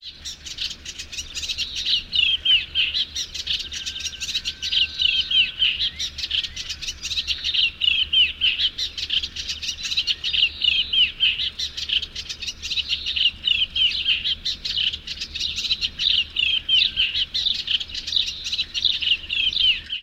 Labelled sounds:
Eastern Olivaceous Warbler (Iduna pallida)
- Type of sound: song
- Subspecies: elaeica
- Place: Göksü delta, Turkey
- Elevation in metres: 0
- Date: 2007-05-21 07:00